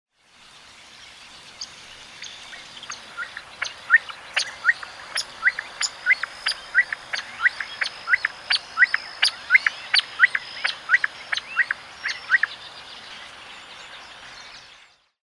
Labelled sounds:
Groove-billed Ani (Crotophaga sulcirostris)
- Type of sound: call
- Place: San Ygnacio, Zapata Co, Texas, United States
- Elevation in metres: 90
- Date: 2015-05-10 11:43